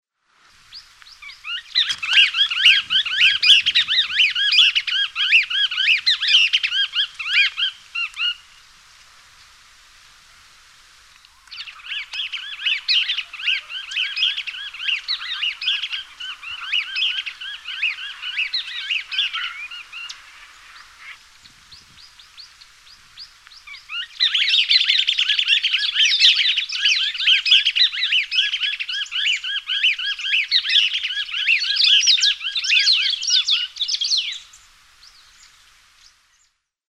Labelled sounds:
Chapada Flycatcher (Guyramemua affine)
- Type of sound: duet
- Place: Chapada dos Guimaraes, Mato Grosso, Brazil
- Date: 2005-07-19 16:30
- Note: ID certainty 100%. (Archiv. tape 371 side B track 17 seq. A)